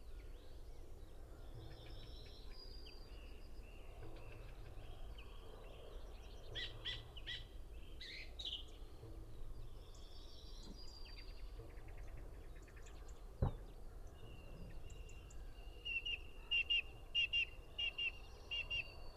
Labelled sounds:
Song Thrush (Turdus philomelos)
- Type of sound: song